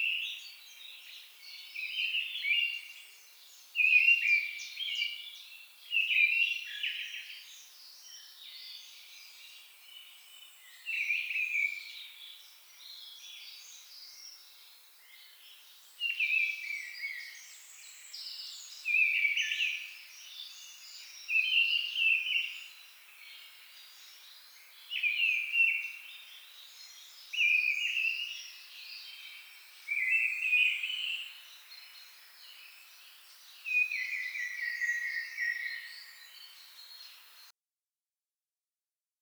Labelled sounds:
Mistle Thrush (Turdus viscivorus)